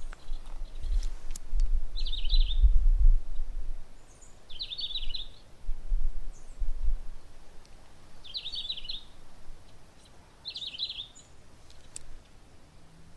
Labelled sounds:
Rufous-naped Greenlet (Pachysylvia semibrunnea)